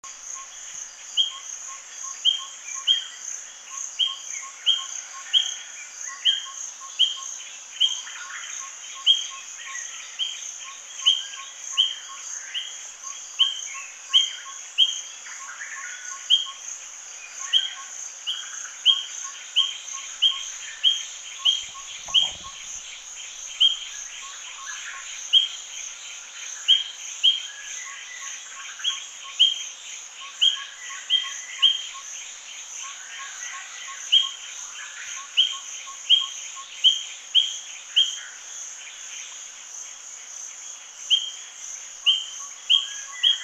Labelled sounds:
Olive Sunbird (Cyanomitra olivacea)
- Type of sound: call
- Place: Mokwazi Forest, nr Chibaka, Nkhata Bay, Northern Region, Malawi
- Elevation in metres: 600
- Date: 2015-12-03 07:05
- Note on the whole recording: ID not 100%